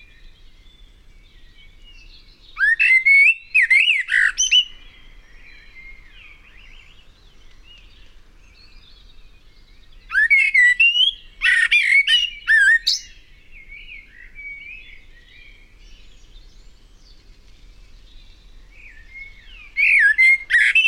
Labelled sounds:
Common Blackbird (Turdus merula)
- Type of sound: song